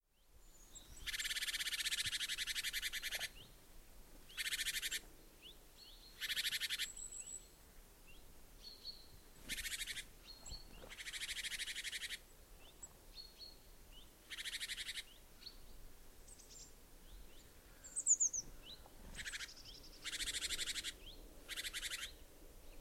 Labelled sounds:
Great Tit (Parus major)
- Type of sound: alarm call, call
- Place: Käina Parish, Hiiu maakond, Estonia
- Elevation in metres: 0
- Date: 2017-09-19 07:00